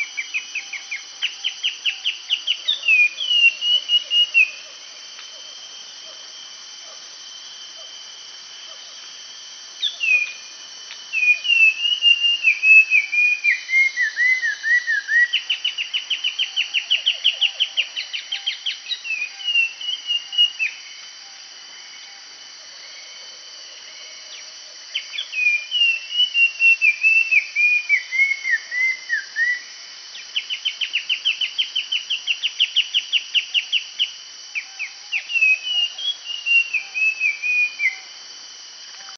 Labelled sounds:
Rufous-crowned Babbler (Malacopteron magnum)
- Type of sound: song